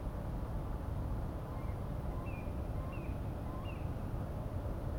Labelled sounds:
Tawny Owl (Strix aluco)
- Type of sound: call
- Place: Bodegraven, Bodegraven-Reeuwijk, Zuid-Holland, Netherlands
- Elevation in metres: 0
- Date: 2021-01-14 1:21
- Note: i think its a female tawny owl.... correct?